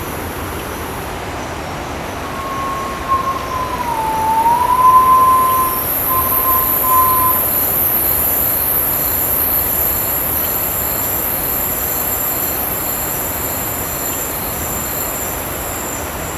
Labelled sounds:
Black Tinamou (Tinamus osgoodi)
- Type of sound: song
- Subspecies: hershkovitzi
- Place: Reserva La Cristalina, Piamonte, Cauca, Colombia
- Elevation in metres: 732
- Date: 2022-02-26 17:36
- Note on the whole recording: Bosque primario